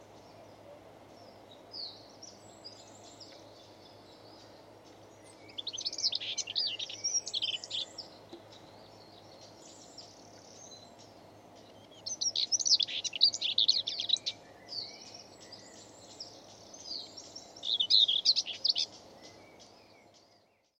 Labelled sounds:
Common Whitethroat (Curruca communis)
- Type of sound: song